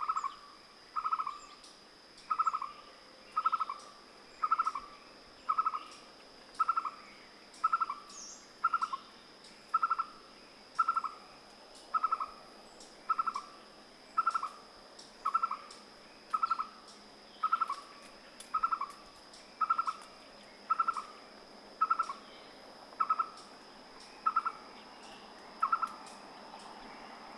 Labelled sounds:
Blue-throated Barbet (Psilopogon asiaticus)